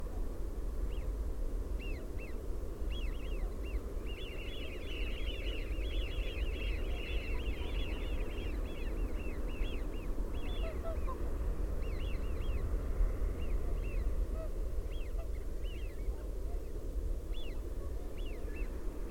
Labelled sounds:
Eurasian Wigeon (Mareca penelope)
- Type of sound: alarm call
- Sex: male
- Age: adult
- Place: Tacumshin Lake (East End), County Wexford, Ireland
- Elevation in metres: 0
- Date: 2021-11-21 21:30
- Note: Big Flock of male calls near the mike